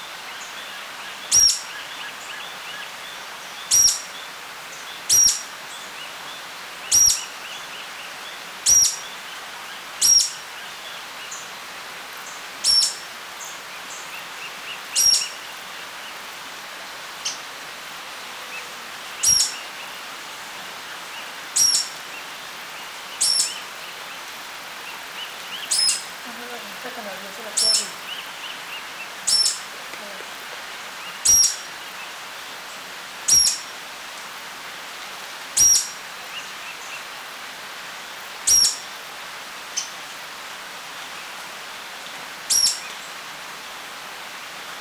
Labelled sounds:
Rufous-breasted Flycatcher (Leptopogon rufipectus)
- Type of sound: song